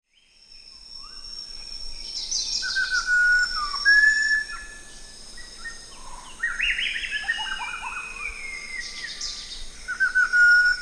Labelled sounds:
Black-throated Wren-Babbler (Turdinus atrigularis)
- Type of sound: song
- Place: Borneo Rainforest Lodge, Sabah, Borneo, Malaysia
- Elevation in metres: 300